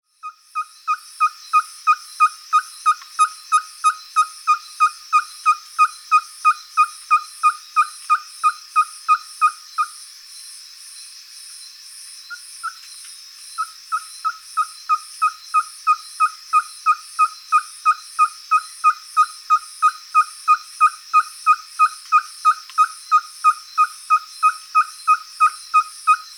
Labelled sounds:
Ferruginous Pygmy Owl (Glaucidium brasilianum)
- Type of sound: song
- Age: adult
- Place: Lençóis, Lençóis, Bahia, Brazil
- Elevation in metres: 360
- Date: 2020-06-25 23:00